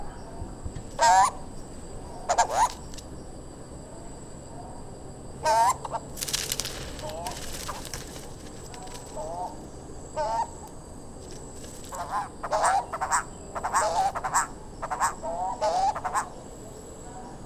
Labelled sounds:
Turquoise-browed Motmot (Eumomota superciliosa)
- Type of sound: call, song
- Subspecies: superciliosa
- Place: Bahia Principe Tulum, Quintana Roo, Mexico
- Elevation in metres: 10
- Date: 2018-06-25 16:00